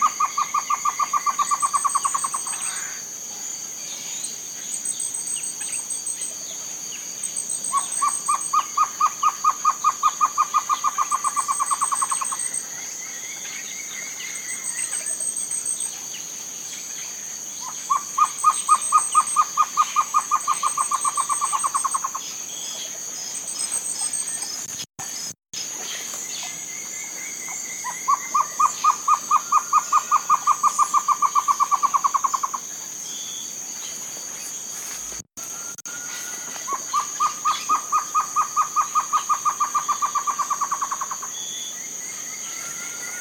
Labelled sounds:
Great Antshrike (Taraba major)
- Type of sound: song